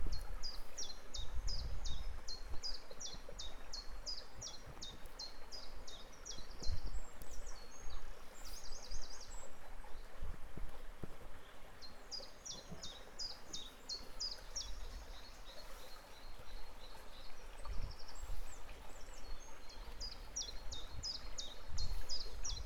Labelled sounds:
Common Chiffchaff (Phylloscopus collybita)
- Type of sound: song
- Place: Vallée du Lude (near Carolles), Manche, Normandie, France
- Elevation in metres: 40
- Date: 2019-10-28 09:30
- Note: Dans la vallée du Lude